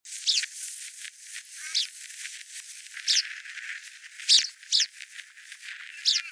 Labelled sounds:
Richard's Pipit (Anthus richardi)
- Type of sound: call
- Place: Amsterdam, Amsterdam, Noord-Holland, Netherlands
- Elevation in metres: 0
- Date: 2014-12-14 12:37
- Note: Compilation of different calls. Much filtered to compensate for wind noise